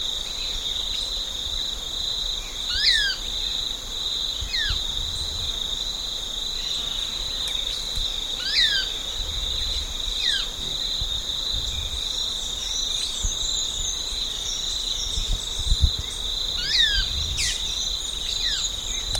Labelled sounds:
Maranon Spinetail (Synallaxis maranonica)
- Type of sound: territorial calling?
- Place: S04°53'21.6'' W079°07'48, 1'' (road between Zumba and El Chorro), Ecuador
- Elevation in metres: 1010
- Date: 2011-11-10 17:00